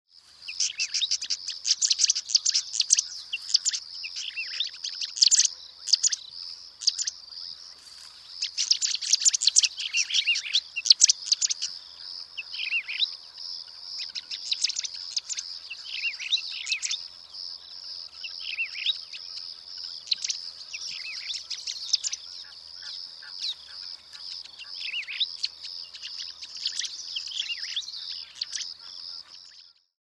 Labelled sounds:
Levaillant's Cisticola (Cisticola tinniens)
- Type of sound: song
- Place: Creighton area, Kwazulu-Natal, South Africa
- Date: 2014-10-27 18:00